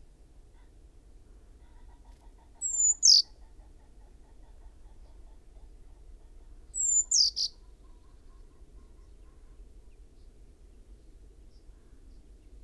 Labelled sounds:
Great Tit (Parus major)